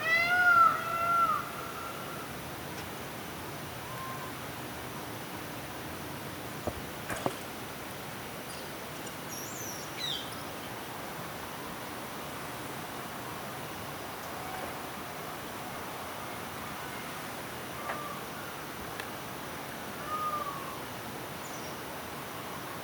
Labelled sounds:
Indian Peafowl (Pavo cristatus)
- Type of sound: song